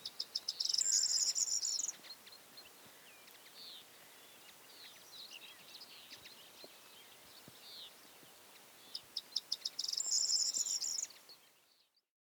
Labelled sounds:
Corn Bunting (Emberiza calandra)
- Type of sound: song